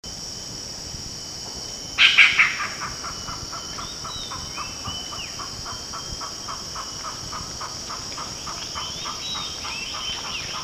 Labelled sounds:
Malayan Peacock-Pheasant (Polyplectron malacense)
- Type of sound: call
- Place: Jelebu District (near Simpang Pertang), Negeri Sembilan, Malaysia
- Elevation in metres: 130
- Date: 1984-08-04 10:30
- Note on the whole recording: At edge of dense secondary forest